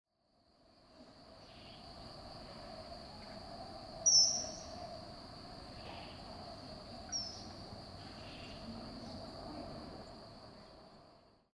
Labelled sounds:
Common Kingfisher (Alcedo atthis)
- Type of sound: call, flight call
- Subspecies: bengalensis
- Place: Tianlin Community, Shanghai, China
- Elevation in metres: 10
- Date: 2022-09-23 05:54